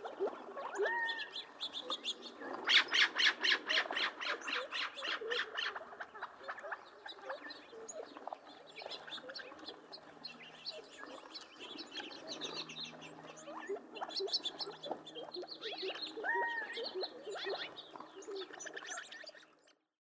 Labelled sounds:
Gambel's Quail (Callipepla gambelii)